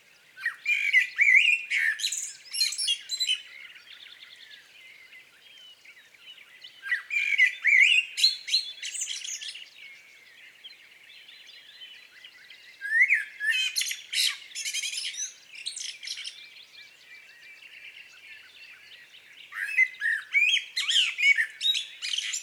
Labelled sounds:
Common Blackbird (Turdus merula)
- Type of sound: song